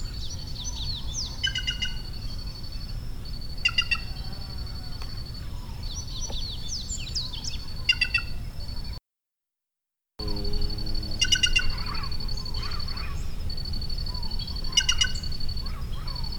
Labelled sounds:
White-naped Jay (Cyanocorax cyanopogon)
- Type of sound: call